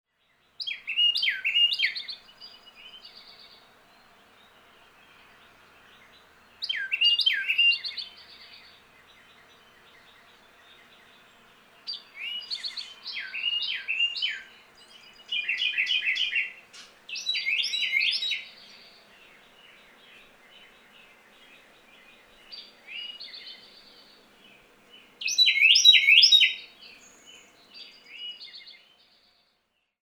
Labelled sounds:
Carolina Wren (Thryothorus ludovicianus)
- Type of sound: canto
- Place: Mountaineer Inn, United States
- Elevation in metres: 650
- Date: 2019-04-26 07:25